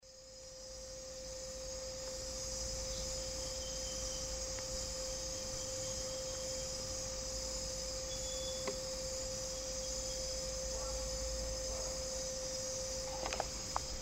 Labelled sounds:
Boatman Frog (Trachycephalus resinifictrix)
- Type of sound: kilometer east of Manacapuru ?
- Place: Amazonas, 15 kilometer east of Manacapuru, Brazil
- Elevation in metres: 15
- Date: 1985-11-27 21:59
- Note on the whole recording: ID by Hoogmoed: Phrynohyas resinfictrix?